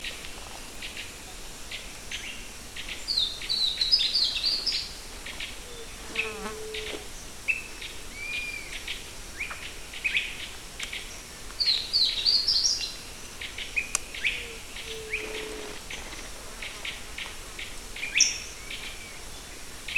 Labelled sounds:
Blue Bunting (Cyanocompsa parellina)
- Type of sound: song
- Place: Playa de Oro Road, Colima, Mexico
- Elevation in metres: 0
- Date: 2002-03-28 08:30
- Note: ID certainty 100%. (Archiv. tape 143 side A track 39 seq. A)